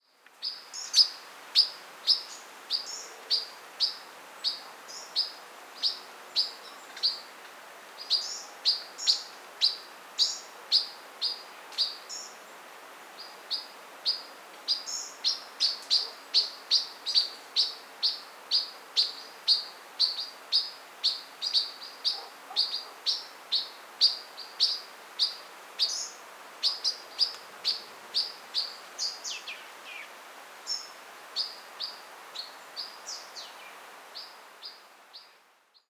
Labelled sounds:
European Pied Flycatcher (Ficedula hypoleuca)
- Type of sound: call
- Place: Mallemort, Bouches-du-Rhône, Provence-Alpes-Côte d'Azur, France
- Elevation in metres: 150
- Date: 2015-09-22 17:48
- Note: Migration stop-over. High-pass filter (1000Hz, 12dB)